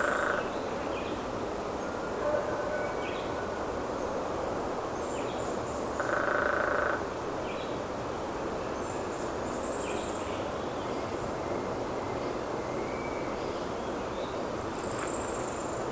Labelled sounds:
Bronze-winged Woodpecker (Colaptes aeruginosus)
- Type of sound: call